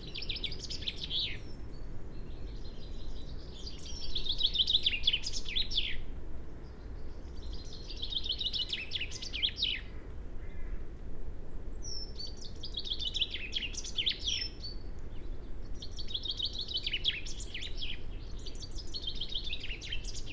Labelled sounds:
Common Chaffinch (Fringilla coelebs)
- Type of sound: song